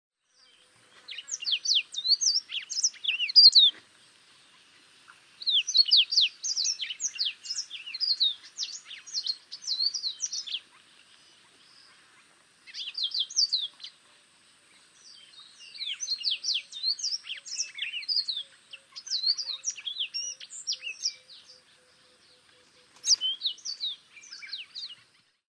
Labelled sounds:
Yellow-fronted Canary (Crithagra mozambica)
- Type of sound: song
- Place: Cheetah Inn area, Hoedspruit, Limpopo, South Africa
- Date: 2013-02-11 06:00